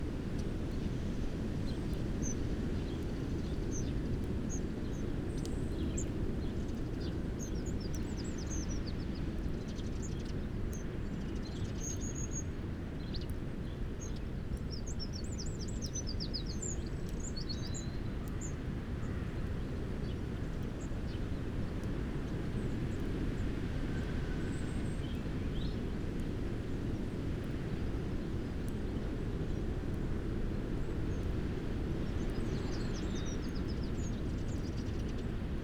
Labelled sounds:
Long-tailed Tit (Aegithalos caudatus)
- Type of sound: call
- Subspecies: rosaceus
- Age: adult
- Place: Ryedale District, (near Helperthorpe), North Yorkshire, England, United Kingdom
- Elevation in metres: 80
- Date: 2020-03-08 05:55
- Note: Long-tailed tit call ... parabolic with dpa 4060s to MixPre 3 ... not filtered ... background noise